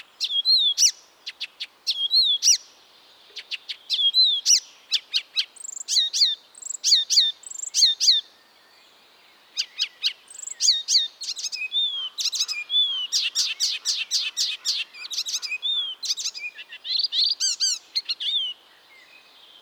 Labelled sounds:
Icterine Warbler (Hippolais icterina)
- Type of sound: song